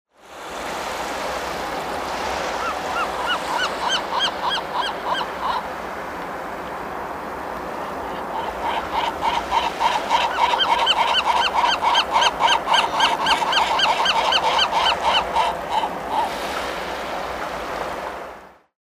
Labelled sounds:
Western Gull (Larus occidentalis)
- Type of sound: call
- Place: San Diego Bay, Coronado, San Diego County, California, United States
- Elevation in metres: 0
- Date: 2017-02-07 15:03
- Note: adults pair together